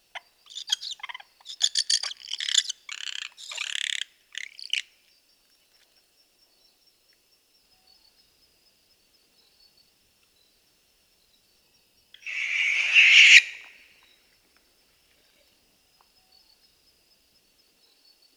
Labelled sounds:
Ashy-faced Owl (Tyto glaucops)